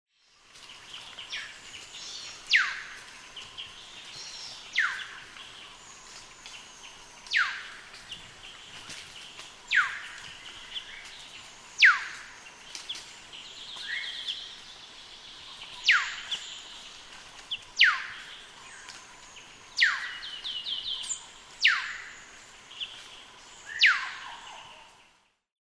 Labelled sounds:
Pollen's Vanga (Xenopirostris polleni)
- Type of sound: song
- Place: Ranomafana National Park, Fianarantsoa, Madagascar
- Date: 2012-10-20 09:00